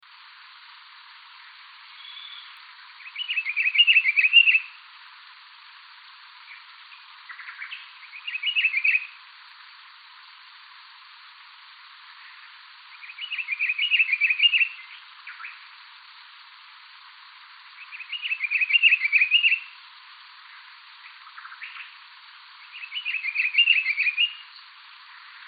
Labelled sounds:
East Coast Akalat (Sheppardia gunningi)
- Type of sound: song
- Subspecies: gunningi
- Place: Inhamitanga, Mozambique
- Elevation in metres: 190
- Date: 2011-03-08 06:38